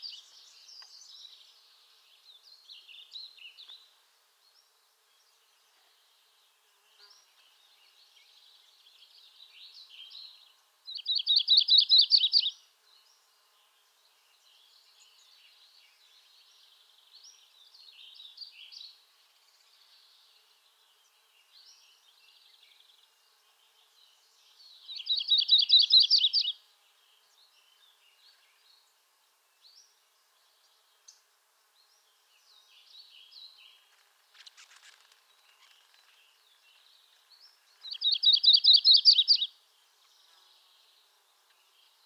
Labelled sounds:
Audubon's Warbler (Setophaga auduboni)
- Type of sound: song